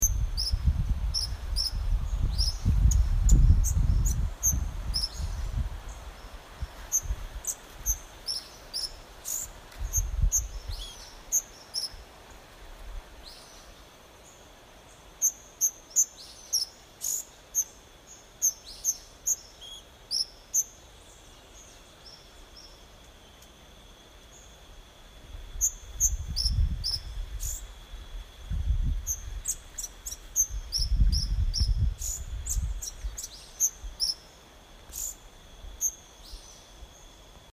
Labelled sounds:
Scaly-breasted Hummingbird (Phaeochroa cuvierii)
- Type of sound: song
- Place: Arenal Observatory Lodge, Fortuna, Costa Rica
- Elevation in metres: 750
- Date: 2016-07-24 17:30
- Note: About 10ft from me in a small tree. Would occasionally get into a squabble with another SBHU in between bouts of singing